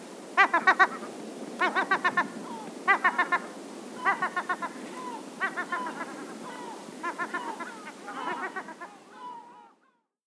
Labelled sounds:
Yellow-legged Gull (Larus michahellis)
- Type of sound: flight call
- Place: Carloforte, Provincia di Carbonia-Iglesias, Sardegna, Italy
- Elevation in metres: 50
- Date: 2017-05-09 18:30